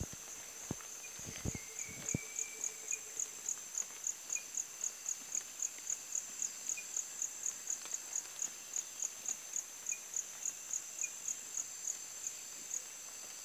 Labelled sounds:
Blue-breasted Kingfisher (Halcyon malimbica)
- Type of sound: song
- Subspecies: forbesi
- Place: Ankasa NP Ghana, Ghana
- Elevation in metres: 20
- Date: 2021-11-08 08:00